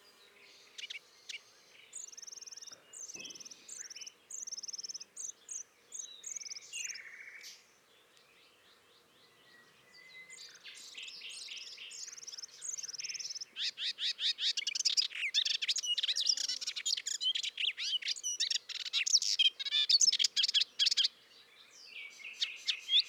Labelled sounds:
Melodious Warbler (Hippolais polyglotta)
- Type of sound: song